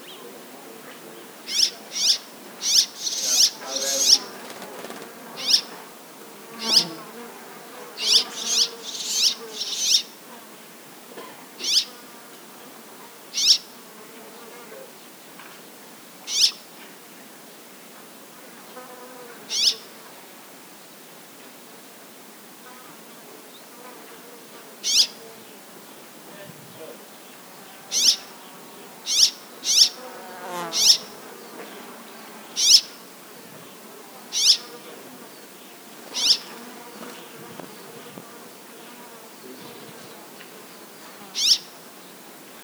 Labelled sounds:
Rock Sparrow (Petronia petronia)
- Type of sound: call